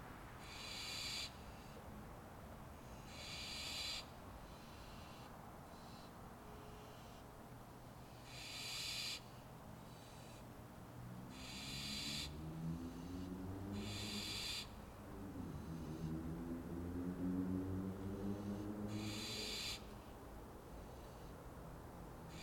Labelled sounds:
Western Barn Owl (Tyto alba)